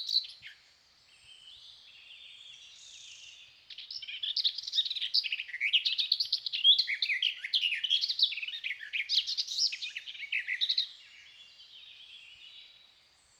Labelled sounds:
Garden Warbler (Sylvia borin)